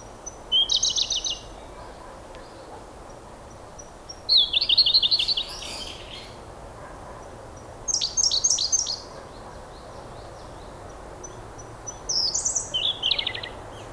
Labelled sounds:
Siberian Blue Robin (Larvivora cyane)
- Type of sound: song